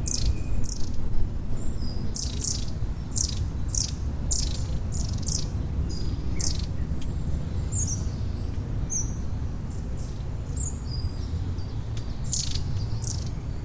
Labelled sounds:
Long-tailed Tit (Aegithalos caudatus)
- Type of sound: song